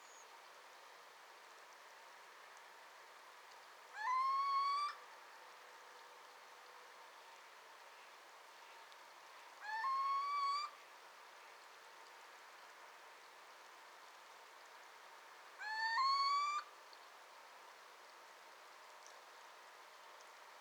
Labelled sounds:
Little Owl (Athene noctua)
- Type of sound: song